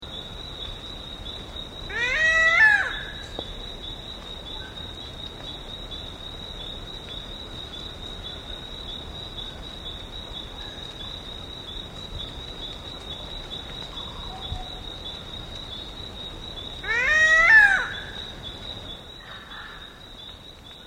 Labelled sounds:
Grey-headed Kite (Leptodon cayanensis)
- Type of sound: call
- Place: Asariamas, Madidi NP, La Paz, Bolivia
- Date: 2000-07-09 8:52
- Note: Certainty: 99%. Not well seen. At 800 m